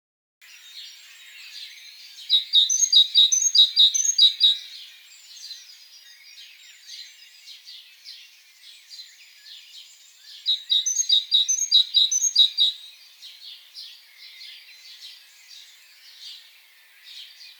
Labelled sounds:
Great Tit (Parus major)
- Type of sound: song
- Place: Lörrach, Freiburg, Baden-Württemberg - Finkenweg, Germany
- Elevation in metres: 300
- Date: 2015-04-27 05:53
- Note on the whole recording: the Tit sings 3 types of verses (Strophentypen nach Bergmann) with changing motives, rhythm and pitches (Tonhöhen) 1- first type of verse: only 5 verses, because the Tit`s singing was in full swing, when I began to record 2 – second type of verse: 57 verses, from 0:39 to 6:04, each verse with the same motive 3-8 times repeated (mostly, 30x, 5 times) 3 – third type of verse: 60 verses, from 6: 07 to 11:31, each verse with the same motive, 3-6 times repeated (mostly, 42x, 4 times). Continuation: part 2 in XC351440